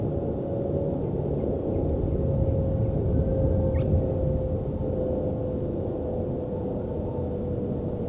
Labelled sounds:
Spotted Crake (Porzana porzana)
- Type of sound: nocturnal flight call
- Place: Mouroux, Seine-et-Marne, Île-de-France, France
- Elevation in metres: 140
- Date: 2021-04-18 05:00